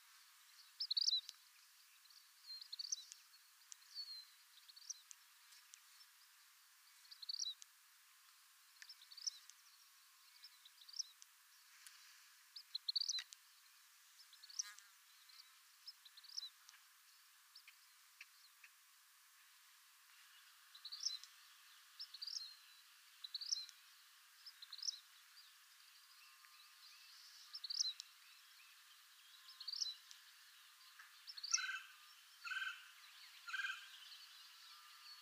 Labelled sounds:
Vermilion Flycatcher (Pyrocephalus obscurus)